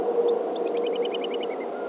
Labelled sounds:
Little Grebe (Tachybaptus ruficollis)
- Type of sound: nocturnal flight call
- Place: 浙江, China
- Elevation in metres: 5
- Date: 2024-03-10 5:00
- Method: in net